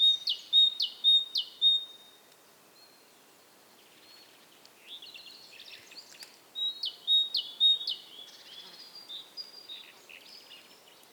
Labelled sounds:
Great Tit (Parus major)
- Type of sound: song